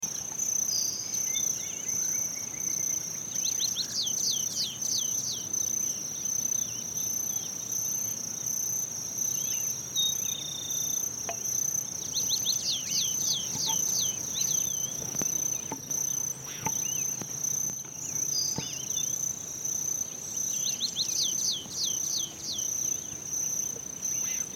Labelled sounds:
Stripe-tailed Yellow Finch (Sicalis citrina)
- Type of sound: song
- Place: Santa Bárbara Ecological Station, São Paulo, Brazil
- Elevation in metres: 650
- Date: 2014-01-22 07:13
- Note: Vegetation type: open Cerrado